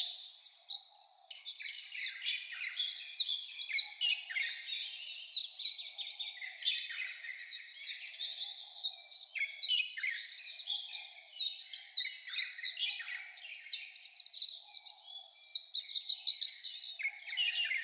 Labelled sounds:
Swinhoe's White-eye (Zosterops simplex)
- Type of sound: dawn song